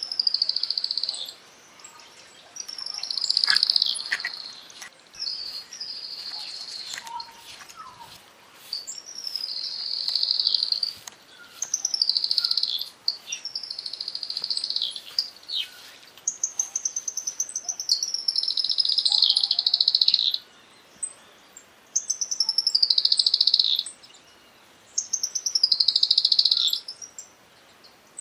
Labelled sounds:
Fork-tailed Flycatcher (Tyrannus savana)
- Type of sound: song